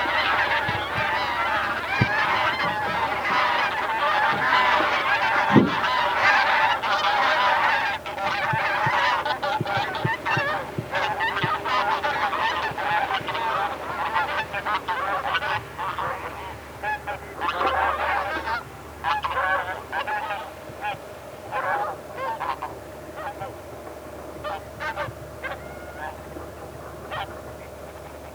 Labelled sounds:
Tundra Bean Goose (Anser serrirostris)
- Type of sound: call
- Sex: female, male
- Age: adult
- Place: Bibai, Hokkaido, Japan
- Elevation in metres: 10
- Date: 2023-10-30 07:30